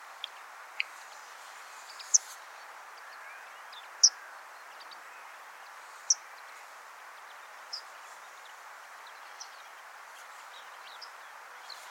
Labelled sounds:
Yellowhammer (Emberiza citrinella)
- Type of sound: flight call
- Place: Arrondissement du Mans (near Neuville-sur-Sarthe), Sarthe, Pays de la Loire, France
- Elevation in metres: 120
- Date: 2023-11-03 09:00